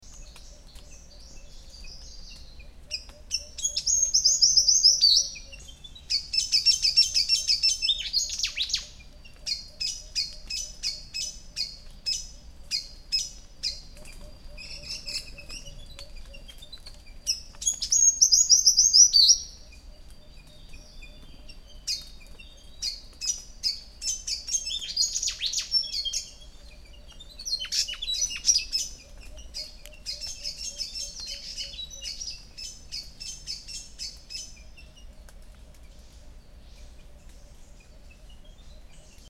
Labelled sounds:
Black Fantail (Rhipidura atra)
- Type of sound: call, song, subsong
- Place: Mount Hagen, Dei District, Western Highlands Province, Papua New Guinea
- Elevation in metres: 1700
- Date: 2018-12-25 08:00